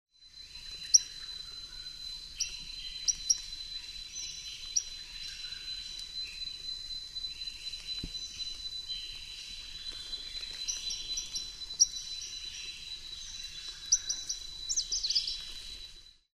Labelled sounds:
Chestnut-capped Flycatcher (Erythrocercus mccallii)